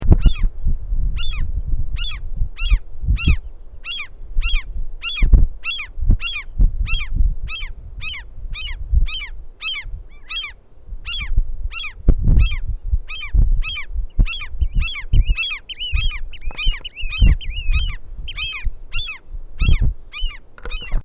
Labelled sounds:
Common Gull (Larus canus)
- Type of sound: flight call
- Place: Shetland Islands, Scotland, United Kingdom
- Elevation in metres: 30
- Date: 2019-05-06 09:00
- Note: Calls from pair on territory